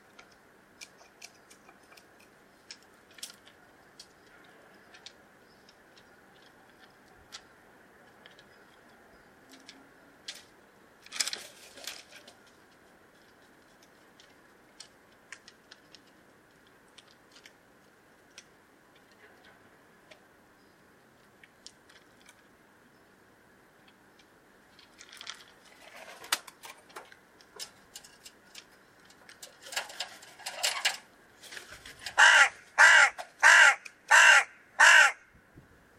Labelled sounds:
Hooded Crow (Corvus cornix)